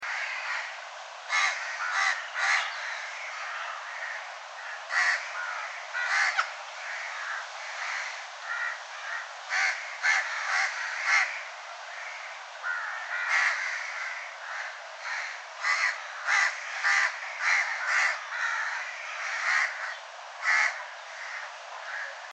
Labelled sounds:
House Crow (Corvus splendens)
- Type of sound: call
- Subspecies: splendens
- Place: Watamu, Kilifi County, Kenya
- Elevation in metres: 10
- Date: 2016-11-21 07:00